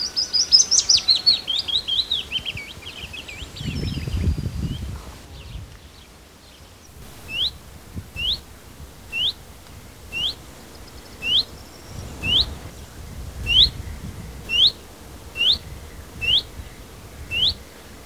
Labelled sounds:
Willow Warbler (Phylloscopus trochilus)